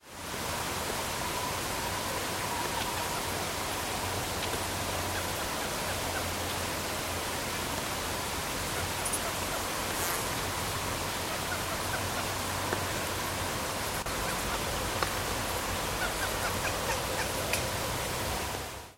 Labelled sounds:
Little Bittern (Ixobrychus minutus)
- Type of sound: call
- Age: juvenile
- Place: Colfiorito Regional Park, Umbria Region, Italy
- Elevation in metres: 750
- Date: 2014-07-31 18:00